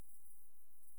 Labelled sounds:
Speckled Bush-cricket (Leptophyes punctatissima)
- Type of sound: calling song
- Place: Vaals, Vijlen, Groenenweg, Netherlands
- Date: 2017-09-01 22:00